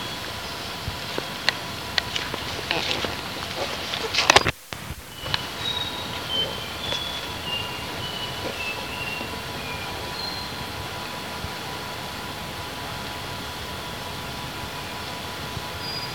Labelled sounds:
Northern Nightingale-Wren (Microcerculus philomela)
- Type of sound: song